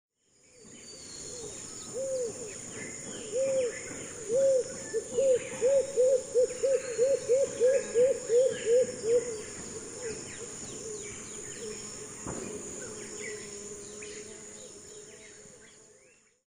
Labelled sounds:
Crimson-crowned Fruit Dove (Ptilinopus porphyraceus)
- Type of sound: song
- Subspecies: fasciatus
- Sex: male
- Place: Upolu, Baha'i Temple, Western Samoa
- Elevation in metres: 550
- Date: 2012-07-13 10:50
- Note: Bird singing from the top strata of a fruiting tree in a park. Recording equipment: Telinga Pro 7 Stereo Dat mic, Sounddevices 702